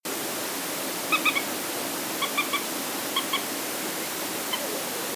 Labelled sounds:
Common Moorhen (Gallinula chloropus)
- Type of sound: nocturnal flight call
- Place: Tierra de Barros (near Hornachos), Badajoz, Extremadura, Spain
- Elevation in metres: 550
- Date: 2020-04-18 01:30
- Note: High-pass 500hz Noise-reduction -5db Normalized -6db Sound-trapped